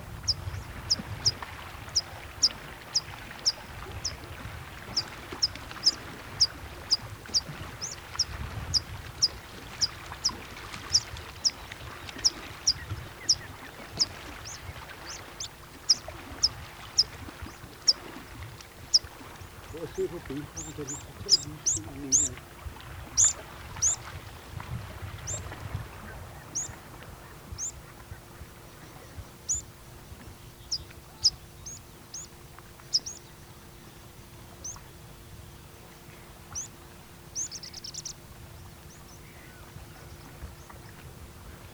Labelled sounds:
European Rock Pipit (Anthus petrosus)
- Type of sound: flight call